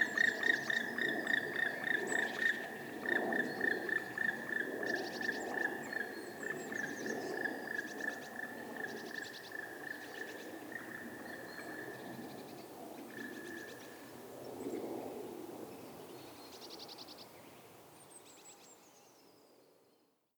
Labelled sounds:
Black Woodpecker (Dryocopus martius)